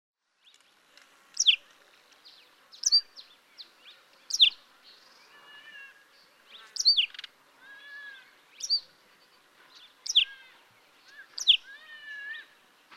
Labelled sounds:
Cape Sparrow (Passer melanurus)